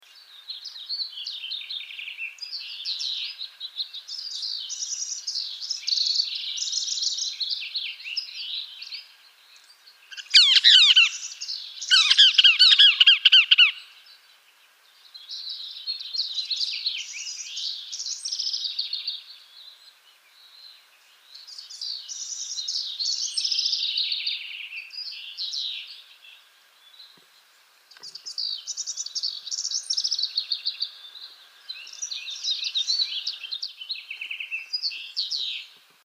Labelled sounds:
House Finch (Haemorhous mexicanus)
- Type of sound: song
- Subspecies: frontalis
- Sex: male
- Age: adult
- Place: Mike's Sky Rancho, Sierra San Pedro Martir, Baja California, Mexico
- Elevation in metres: 1200
- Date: 2021-05-19 06:13
- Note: several of the songs have a multi-note buzzy ending